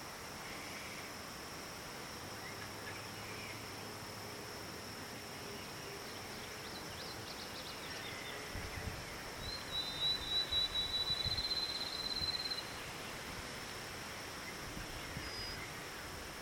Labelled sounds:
Field Sparrow (Spizella pusilla)
- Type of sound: song